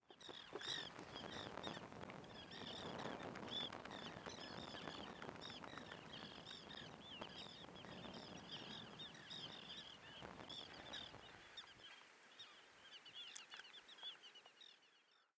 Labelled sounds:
Small Pratincole (Glareola lactea)
- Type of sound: call, flight call
- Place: Kaoh Trong, Cambodia
- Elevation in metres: 20
- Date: 2019-12-20 12:00
- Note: Flock calls from group of c200 bird on sandbar. High pass filter at 1000Hz/12db applied to reduce, to some extent, effect of very bad wind hum